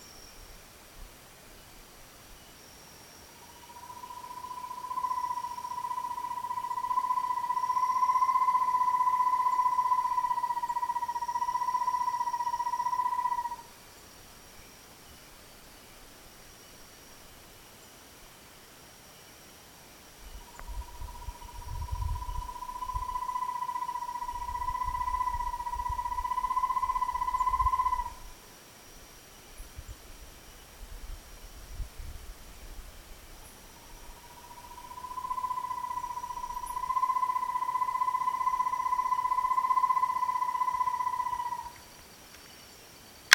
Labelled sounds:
Buff-fronted Owl (Aegolius harrisii)
- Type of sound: song